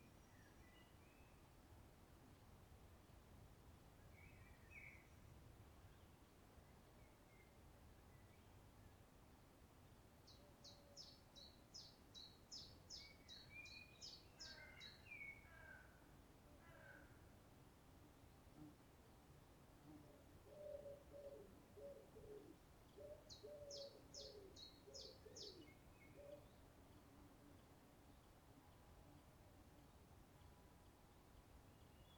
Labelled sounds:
Common Chiffchaff (Phylloscopus collybita)